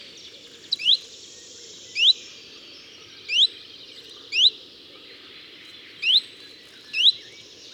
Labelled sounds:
Common Chiffchaff (Phylloscopus collybita)
- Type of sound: call
- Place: Penderi, Valles pagasts, Latvia
- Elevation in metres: 50
- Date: 2006-05-11 07:08
- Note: Seen at the nest